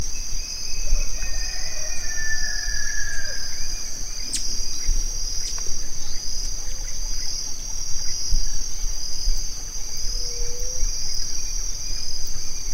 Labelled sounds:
Black-throated Mango (Anthracothorax nigricollis)
- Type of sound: song
- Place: Paragominas, PA, Brazil, Bacia 44
- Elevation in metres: 44
- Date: 2010-08-27 05:50